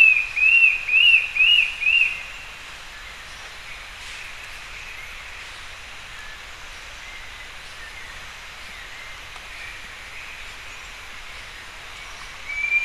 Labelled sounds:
Tufted Antshrike (Mackenziaena severa)
- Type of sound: song